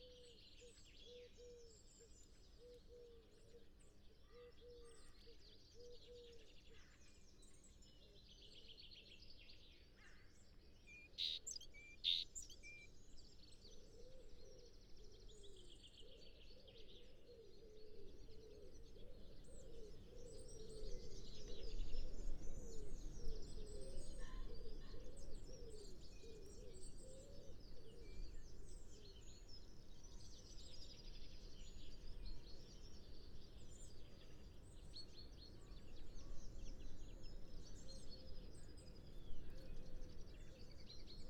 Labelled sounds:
Great Tit (Parus major)
- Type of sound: song